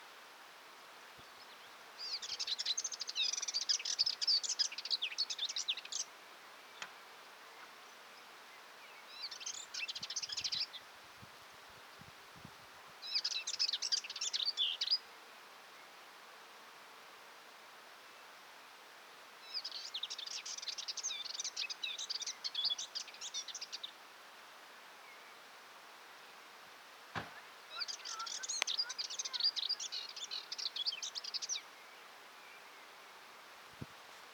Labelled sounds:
Eastern Subalpine Warbler (Curruca cantillans)
- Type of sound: song
- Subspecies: albistriata
- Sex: male
- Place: Ayvalık Adaları Tabiat Parkı, Küçükköy Belediyesi, Ayvalık, Balıkesir, Turkey
- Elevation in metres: 10
- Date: 2016-04-09 18:00
- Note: Recorded using Nokia Lumia 635 with Audio Recorder HiFi app; edited with Audacity: high-pass filter and volume amplification